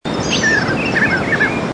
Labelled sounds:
Caatinga Puffbird (Nystalus maculatus)
- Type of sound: song
- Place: Porteiras, Altinho, Pernambuco, Brazil
- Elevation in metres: 460
- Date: 2005-12-23 05:00